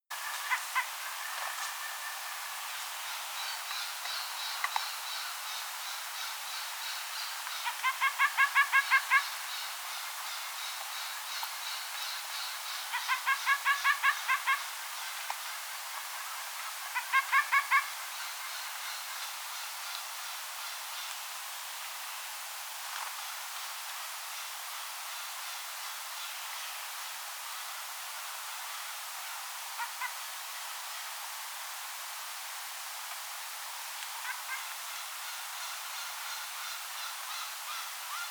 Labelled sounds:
Shelley's Greenbul (Arizelocichla masukuensis)
- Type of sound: call
- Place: Dibililo camp, Mafwemiro forest, Mpwapwa, Dodoma Region, Tanzania
- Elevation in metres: 1972
- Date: 2019-06-10 17:51